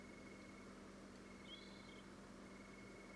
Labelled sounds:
Water Rail (Rallus aquaticus)
- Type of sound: nocturnal flight call
- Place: Saint-Junien, Haute-Vienne, Nouvelle-Aquitaine, France
- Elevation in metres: 220
- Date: 2021-09-13 00:14